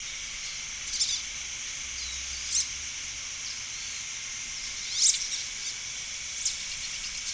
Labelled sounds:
Wood Duck (Aix sponsa)
- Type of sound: call
- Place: San Diego area, CA, United States
- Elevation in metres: 0
- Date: 2007-02-22 07:50
- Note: ID certainty 100%. (Archiv. tape 501 side A track 173 seq. A)